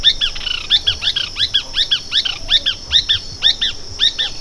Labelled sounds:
Pale-breasted Spinetail (Synallaxis albescens)
- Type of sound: song
- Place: Girardota, Antioquia, Colombia
- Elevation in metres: 1500
- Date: 2020-04-20 17:30